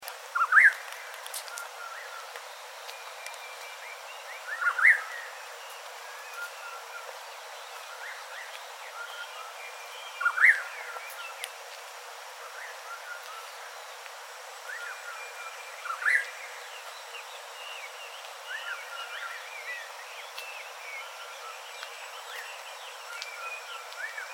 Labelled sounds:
Grey-sided Scimitar Babbler (Erythrogenys swinhoei)
- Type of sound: song
- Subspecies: swinhoei
- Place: Sanjiang, Qiyunshan, Chongyi County, Ganzhou, Jiangxi, China
- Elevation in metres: 650
- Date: 2014-07-21 06:00